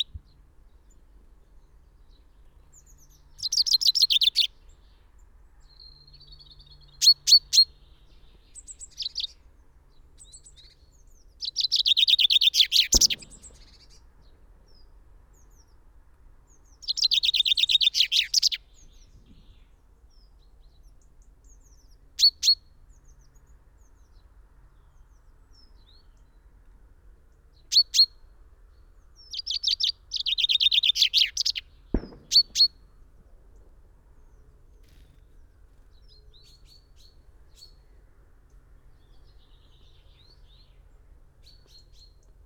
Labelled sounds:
Common Chaffinch (Fringilla coelebs)